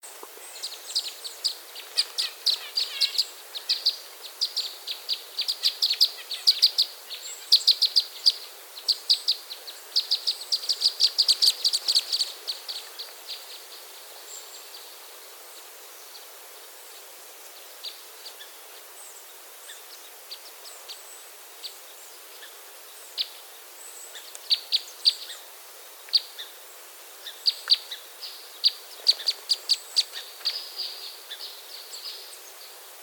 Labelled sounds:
Red Crossbill (Loxia curvirostra)
- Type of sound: call
- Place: Raccoon Pt Rd, Orcas Island, San Juan County, Washington, United States
- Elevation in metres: 100
- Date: 2020-08-11 08:00
- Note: Type 1 calls in background at 9.5 seconds (per Matthew Young and Tim Spahr)